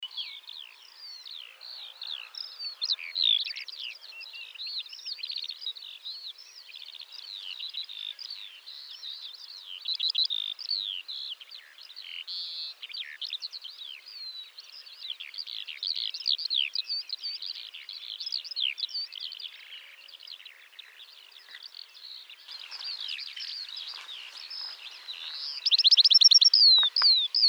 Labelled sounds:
Eurasian Skylark (Alauda arvensis)
- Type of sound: song
- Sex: male
- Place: Til-Châtel, Côte-d'Or, Burgundy, France
- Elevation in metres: 260
- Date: 2009-05-17 09:00